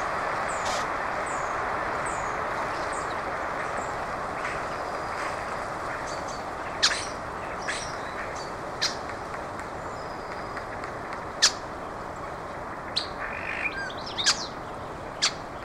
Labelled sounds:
Common Starling (Sturnus vulgaris)
- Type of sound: song